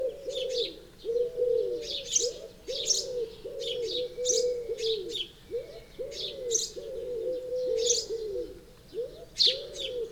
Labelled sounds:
Eurasian Tree Sparrow (Passer montanus)
- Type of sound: call
- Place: Ryedale District (near Helperthorpe), North Yorkshire, England, United Kingdom
- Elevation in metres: 80
- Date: 2014-06-04 05:32